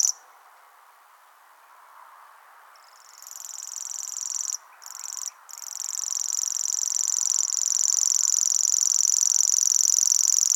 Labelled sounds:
Common Grasshopper Warbler (Locustella naevia)
- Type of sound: song